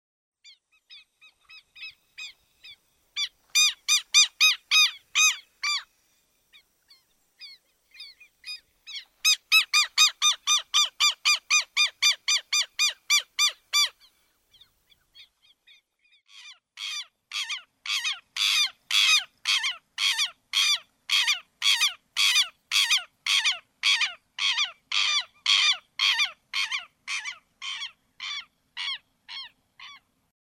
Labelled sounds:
Southern Lapwing (Vanellus chilensis)
- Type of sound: call
- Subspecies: chilensis
- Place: Estancia El Potrero (alrededores casco), Gualeguaychu, Entre Rios, Argentina